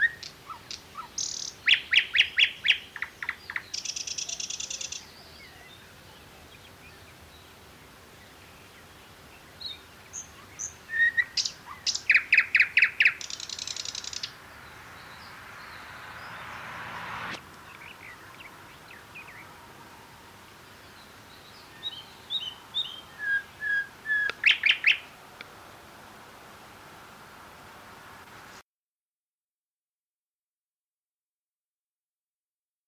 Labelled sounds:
Thrush Nightingale (Luscinia luscinia)
- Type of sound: song